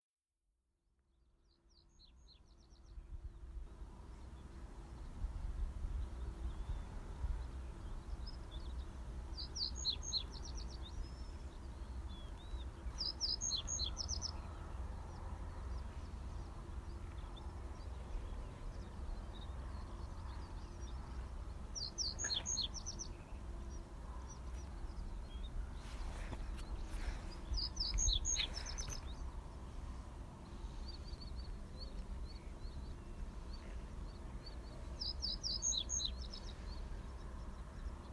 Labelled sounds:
Common Reed Bunting (Emberiza schoeniclus)
- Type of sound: song
- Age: adult
- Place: Nordfriesland (near Braderup), Schleswig-Holstein, Germany
- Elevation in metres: 0
- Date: 2020-05-08 07:00